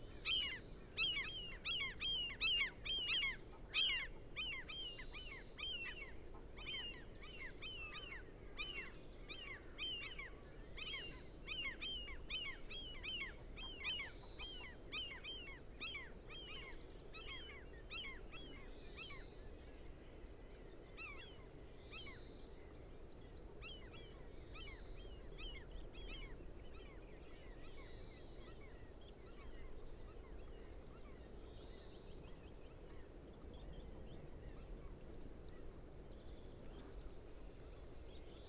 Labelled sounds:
Common Gull (Larus canus)
- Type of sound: flight call